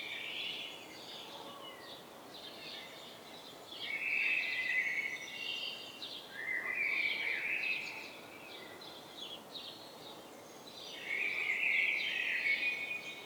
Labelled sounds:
Common Blackbird (Turdus merula)
- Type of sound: song